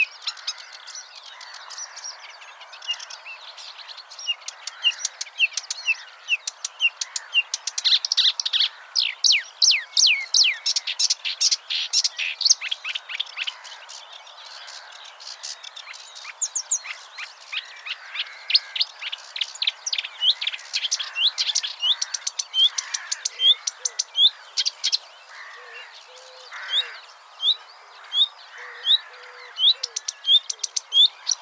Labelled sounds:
Marsh Warbler (Acrocephalus palustris)
- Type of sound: song